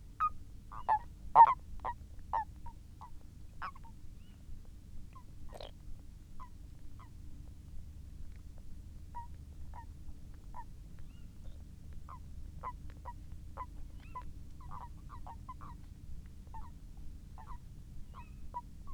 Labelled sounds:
Common Toad (Bufo bufo)
- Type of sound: advertisement call